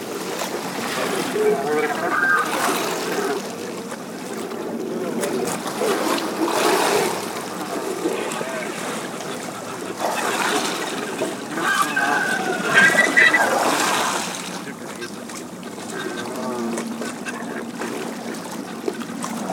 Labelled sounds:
Northern Giant Petrel (Macronectes halli)
- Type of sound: call
- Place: South Bay, approx 7 km S, near Kaikoura, South Island, New Zealand
- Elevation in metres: -50
- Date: 2018-11-23 09:30
- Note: At chum "sparring" with gibsoni Antipodean Albatross